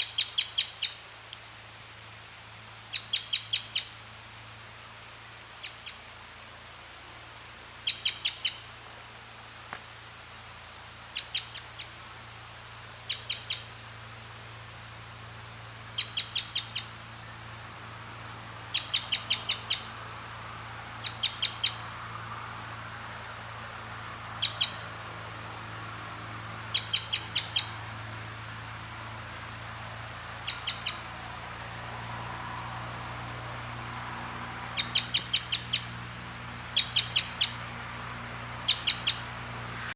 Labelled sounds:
Cassia Crossbill (Loxia sinesciuris)
- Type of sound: call